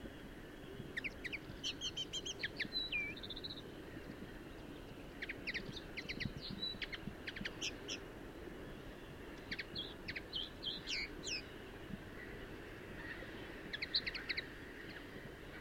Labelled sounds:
Common Linnet (Linaria cannabina)
- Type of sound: call
- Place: Landsort, Sweden
- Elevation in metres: 5
- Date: 2012-05-06